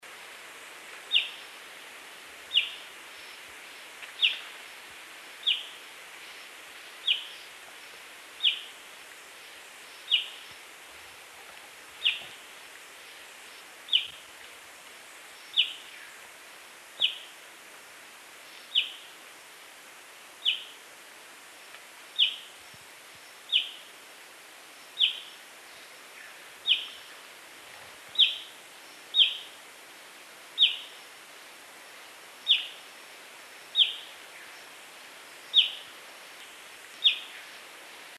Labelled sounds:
Guianan Tyrannulet (Zimmerius acer)
- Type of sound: call
- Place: Estação Ecológica de Murici, Murici, Alagoas, Brazil
- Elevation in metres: 580
- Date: 2003-09-26 9:00
- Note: DCB 456-2